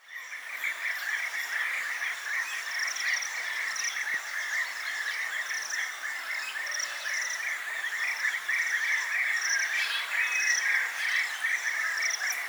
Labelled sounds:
European Bee-eater (Merops apiaster)
- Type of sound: call
- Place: Jardin Botanique de Kisantu, Bas-Congo, Congo (Democratic Republic)
- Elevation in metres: 500
- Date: 2017-03-25 14:00
- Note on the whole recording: Group of a group flying over the forest